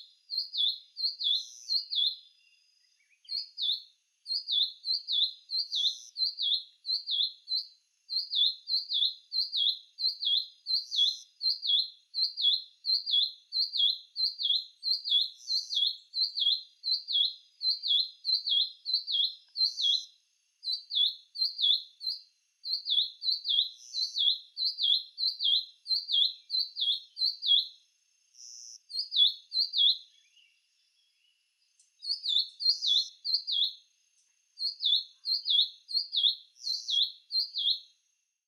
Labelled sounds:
Buff-breasted Babbler (Pellorneum tickelli)
- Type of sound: song